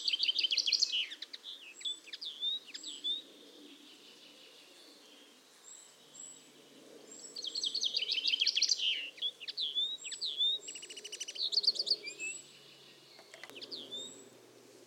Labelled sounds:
Common Linnet (Linaria cannabina)
- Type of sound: song